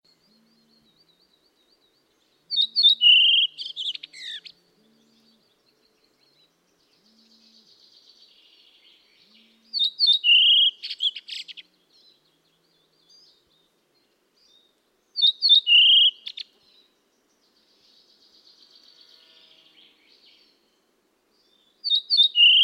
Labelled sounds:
Redwing (Turdus iliacus)
- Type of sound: song
- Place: Lierne, Trøndelag, Norway
- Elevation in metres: 360
- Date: 2020-06-19 20:40